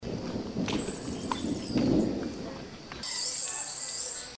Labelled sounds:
Yellow-faced Grassquit (Tiaris olivaceus)
- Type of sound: song
- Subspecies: pusillus
- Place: Estación Biológica Las Cruces, San Vito de Coto Brus, Puntarenas, Costa Rica
- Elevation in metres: 1200
- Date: 2012-07-05